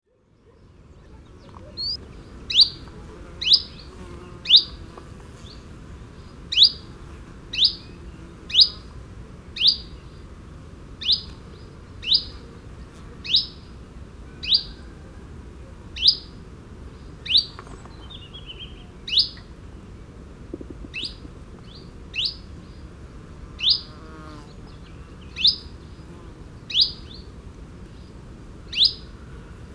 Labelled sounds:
Canary Islands Chiffchaff (Phylloscopus canariensis)
- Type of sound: call
- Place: Valle de Güímar (near La Orotava), Santa Cruz de Tenerife, Canary Islands, Spain
- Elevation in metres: 1800
- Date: 2003-03-24